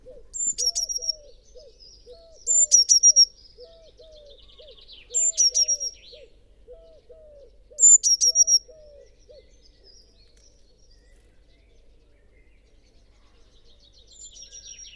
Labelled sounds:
Eurasian Blue Tit (Cyanistes caeruleus)
- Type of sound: call
- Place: Ryedale District (near Helperthorpe), North Yorkshire, England, United Kingdom
- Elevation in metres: 80
- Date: 2017-03-24 04:38